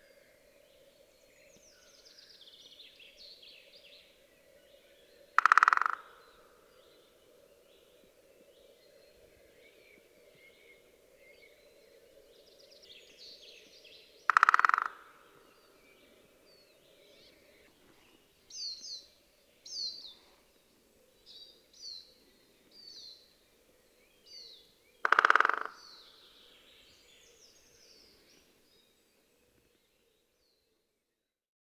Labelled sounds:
Great Spotted Woodpecker (Dendrocopos major)
- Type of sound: drumming